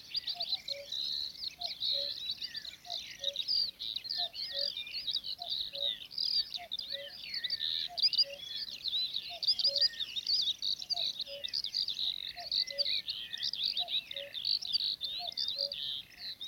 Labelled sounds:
Eurasian Skylark (Alauda arvensis)
- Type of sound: song